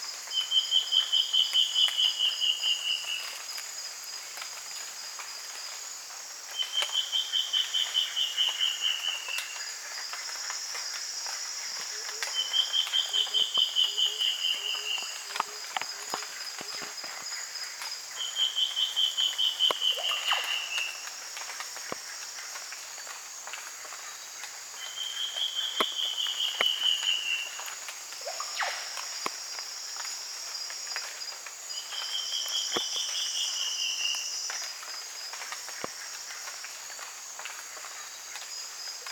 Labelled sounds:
Black-faced Antbird (Myrmoborus myotherinus)
- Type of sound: call